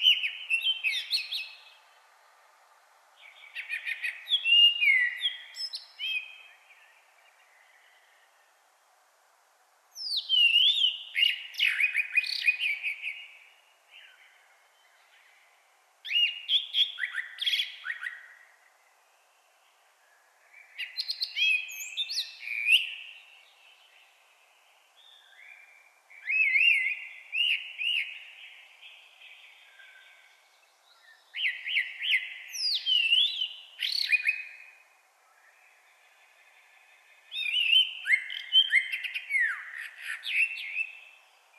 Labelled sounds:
Chinese Blackbird (Turdus mandarinus)